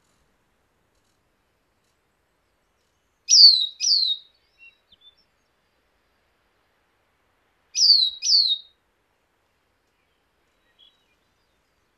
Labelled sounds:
Bicknell's Thrush (Catharus bicknelli)